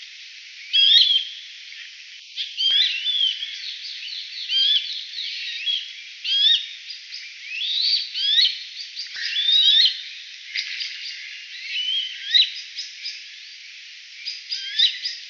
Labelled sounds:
Eurasian Coot (Fulica atra)
- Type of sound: call